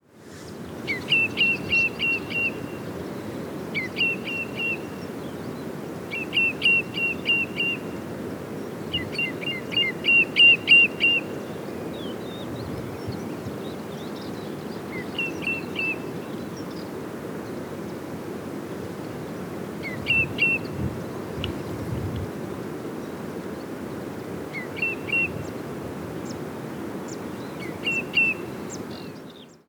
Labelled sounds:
Common Redshank (Tringa totanus)
- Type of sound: call, song
- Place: Luz de Tavira, Tavira, Faro, Portugal
- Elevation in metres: 0
- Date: 2021-04-23 11:25